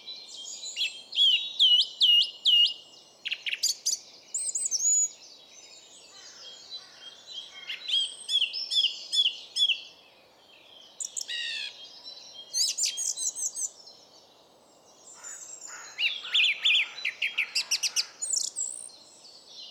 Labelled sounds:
Song Thrush (Turdus philomelos)
- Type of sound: song